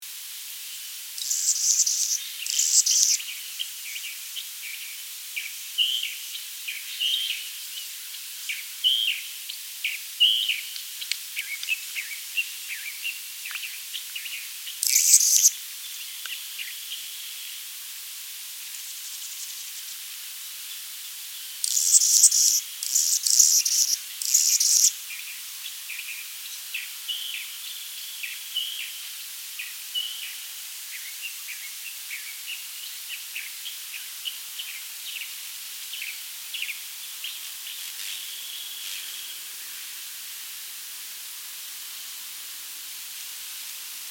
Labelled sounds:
Anna's Hummingbird (Calypte anna)
- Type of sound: song
- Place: Picchetti Ranch Open Space Preserve, Santa Clara, California, United States
- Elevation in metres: 240
- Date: 2012-09-09 08:36